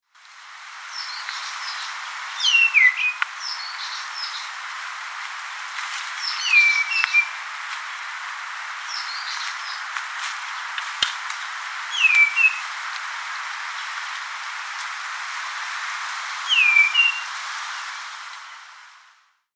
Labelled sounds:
Spotted Ground Thrush (Geokichla guttata)
- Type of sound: song
- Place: Butterworth (near KwaGcaleka), Amatole, Eastern Cape, South Africa
- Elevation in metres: 10
- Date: 2016-10-27 17:40
- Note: Bird calling from within forest mid-stratum, observed by another member of the birding group